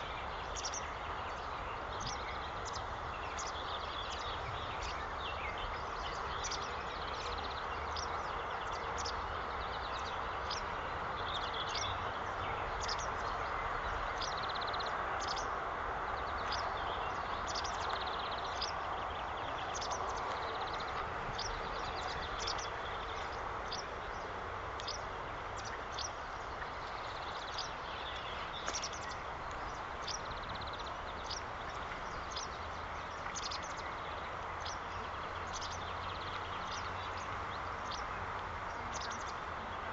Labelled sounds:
White Wagtail (Motacilla alba)
- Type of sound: alarm call